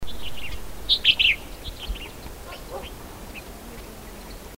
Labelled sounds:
Himalayan Bulbul (Pycnonotus leucogenys)
- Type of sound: song
- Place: Jungle Lore Birding Lodge, Pangot, Uttarakhand, India
- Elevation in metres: 2200
- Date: 2011-03-02
- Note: The most abundant bulbul up here